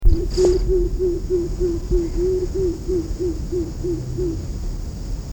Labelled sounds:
Spectacled Imperial Pigeon (Ducula perspicillata)
- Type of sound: song
- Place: Kali Batu Putih, Halmahera, Indonesia
- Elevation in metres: 70